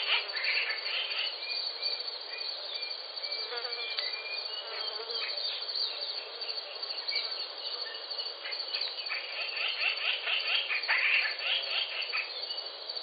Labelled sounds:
Grey-olive Greenbul (Phyllastrephus cerviniventris)
- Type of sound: song